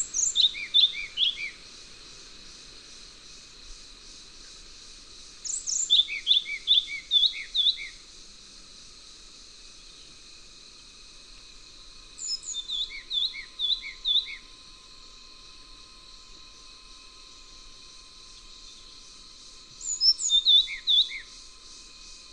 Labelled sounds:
Blue-throated Blue Flycatcher (Cyornis rubeculoides)
- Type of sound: song